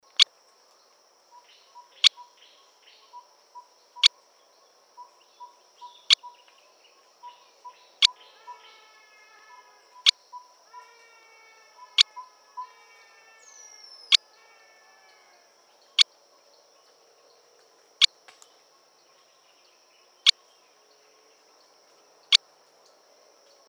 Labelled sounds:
African Goshawk (Accipiter tachiro)
- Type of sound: song
- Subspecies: tachiro
- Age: adult
- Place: Jozini Local Municipality (near Ndumu), North Uthungulu, KwaZulu-Natal, South Africa
- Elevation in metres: 120
- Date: 1967-12-18 06:00